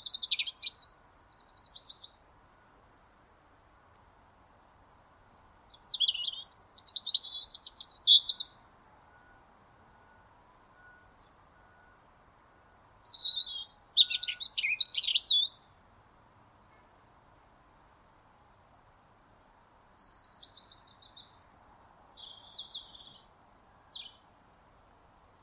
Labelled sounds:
European Robin (Erithacus rubecula)
- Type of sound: song